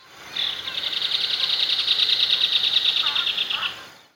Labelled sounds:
Forest Kingfisher (Todiramphus macleayii)
- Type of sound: call
- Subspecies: macleayii
- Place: Kakadu National Park (near Kakadu), Northern Territory, Australia
- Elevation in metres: 20
- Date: 2012-11-14 08:00